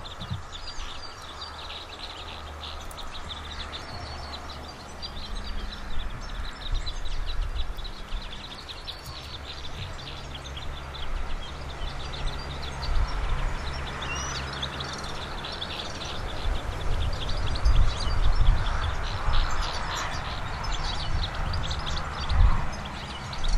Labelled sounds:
Red Crossbill (Loxia curvirostra)